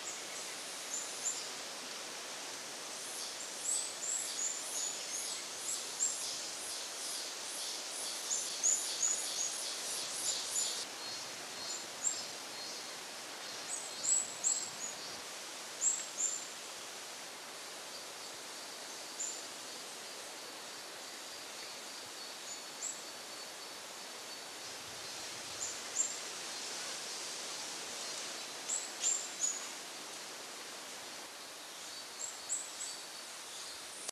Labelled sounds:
Golden-spangled Piculet (Picumnus exilis)